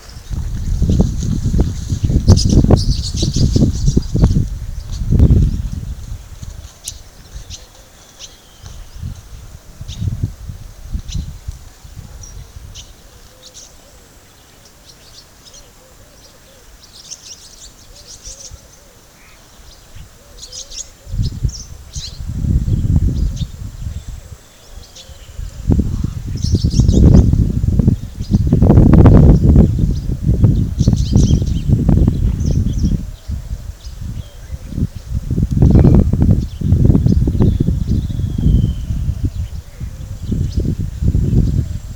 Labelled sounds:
Ethiopian Swallow (Hirundo aethiopica)